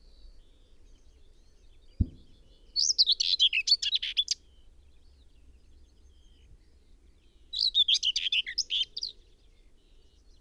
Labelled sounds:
Common Whitethroat (Curruca communis)
- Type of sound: song